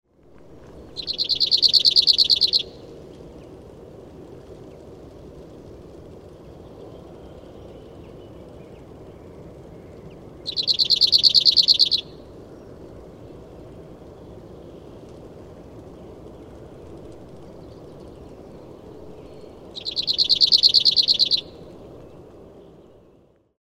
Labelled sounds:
Cirl Bunting (Emberiza cirlus)
- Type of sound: song
- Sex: male
- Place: Deidesheim (near Bad Dürkheim), Rhineland-Palatinate, Germany
- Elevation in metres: 190
- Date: 2013-03-28 07:25